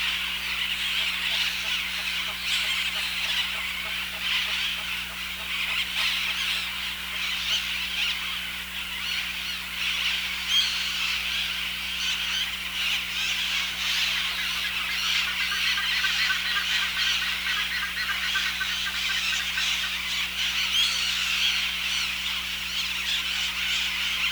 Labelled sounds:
Blue-crowned Parakeet (Thectocercus acuticaudatus)
- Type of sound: flight call